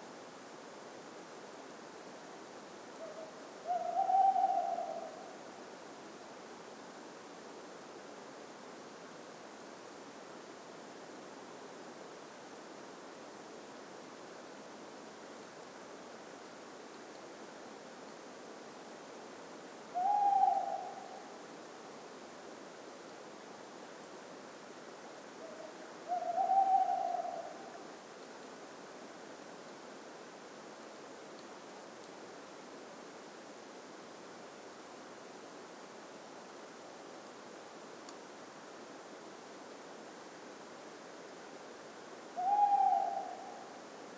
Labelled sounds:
Tawny Owl (Strix aluco)
- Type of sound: song